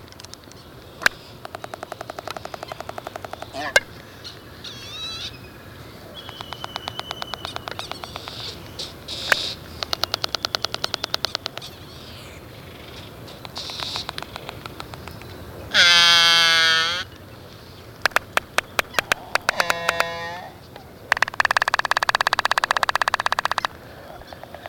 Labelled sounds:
Laysan Albatross (Phoebastria immutabilis)